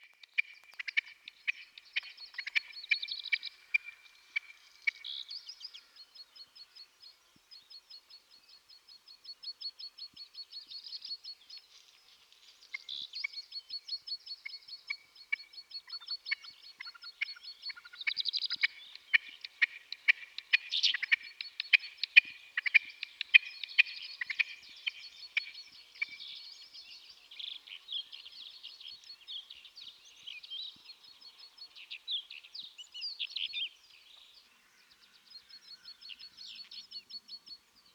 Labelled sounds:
Rock Partridge (Alectoris graeca)
- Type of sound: song
- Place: Arrondissement de Thonon-les-Bains (near Vacheresse), Haute-Savoie, Auvergne-Rhône-Alpes, France
- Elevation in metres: 1700
- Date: 2022-06-06 07:00